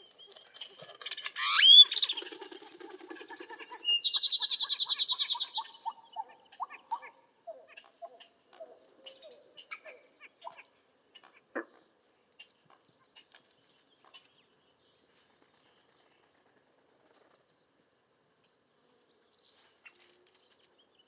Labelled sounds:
Great-tailed Grackle (Quiscalus mexicanus)